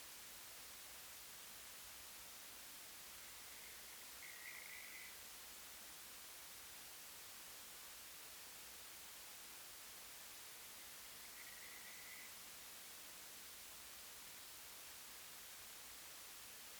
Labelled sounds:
Western Barn Owl (Tyto alba)
- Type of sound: nocturnal flight call
- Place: Arrondissement de Lisieux (near Petiville), Calvados, Normandie, France
- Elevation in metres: 20
- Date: 2022-03-22 01:00
- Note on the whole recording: 11 cris